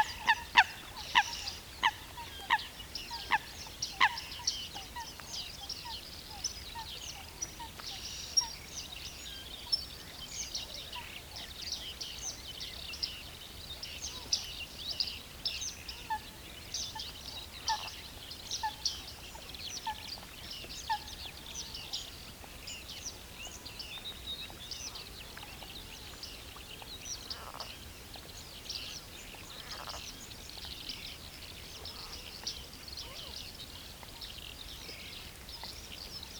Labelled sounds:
Bearded Reedling (Panurus biarmicus)